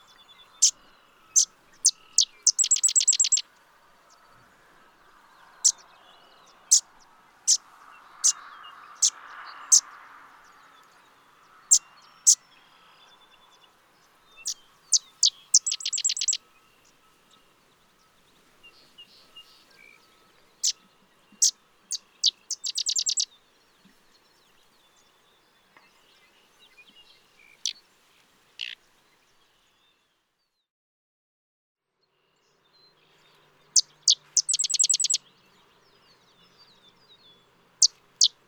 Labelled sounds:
Sedge Wren (Cistothorus stellaris)